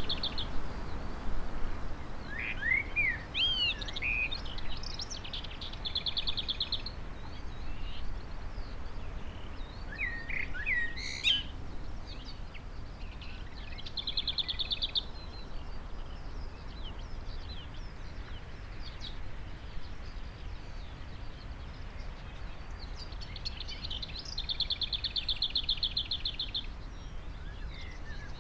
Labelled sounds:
Common Blackbird (Turdus merula)